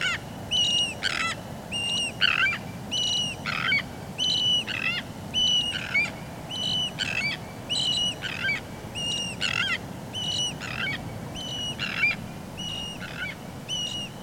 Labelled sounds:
Sandwich Tern (Thalasseus sandvicensis)
- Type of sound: nocturnal flight call